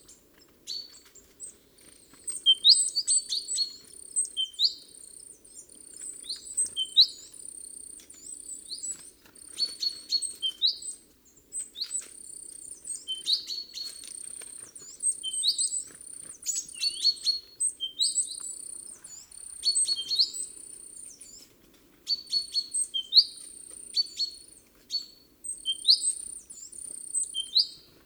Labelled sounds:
Great Tit (Parus major)
- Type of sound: lekking/play